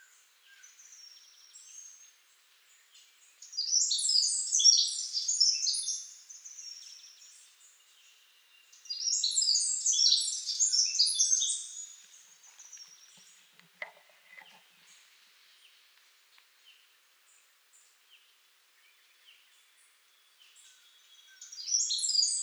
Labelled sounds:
Rufous-browed Wren (Troglodytes rufociliatus)
- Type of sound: song